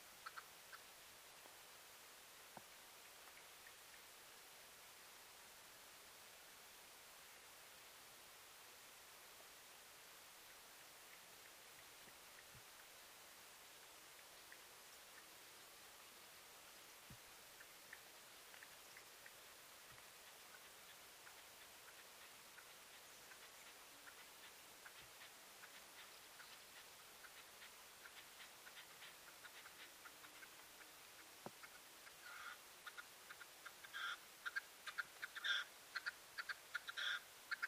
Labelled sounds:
Red-legged Partridge (Alectoris rufa)
- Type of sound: song